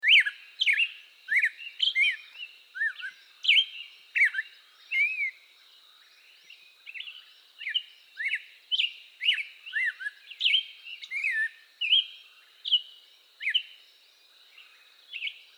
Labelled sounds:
Black-headed Grosbeak (Pheucticus melanocephalus)
- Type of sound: song
- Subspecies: melanocephalus
- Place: Twilight Campground, Pinaleno Mountains, Graham County, Arizona, United States
- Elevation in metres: 2300
- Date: 2020-06-12 04:26
- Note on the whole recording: song at dawn